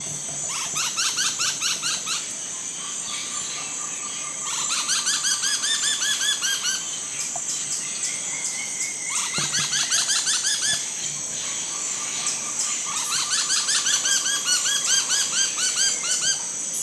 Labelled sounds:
Lemon-spectacled Tanager (Chlorothraupis olivacea)
- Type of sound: song
- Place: Cana, Darien Province, Panama
- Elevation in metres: 850
- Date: 2019-05-02 17:24
- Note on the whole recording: I never saw even a glimpse of this bird. This was relatively thick brush. The bird seemed to be singing from between ground level to about 1 m above ground level. Identified by Niels Krabbe and Nando Quiroz